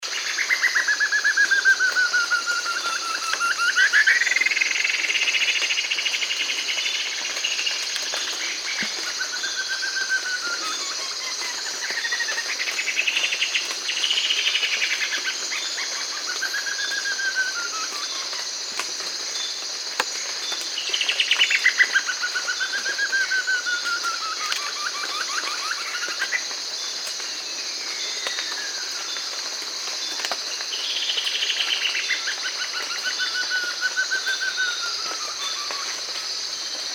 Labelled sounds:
Amazonian Barred Woodcreeper (Dendrocolaptes certhia)
- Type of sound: song
- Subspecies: juruanus
- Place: Rio Javarí, AM. Reserva Natural Palmarí, Brazil
- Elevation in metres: 60
- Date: 2003-09-19 06:09
- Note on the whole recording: Terra firme forest. Spontaneous, surprisingly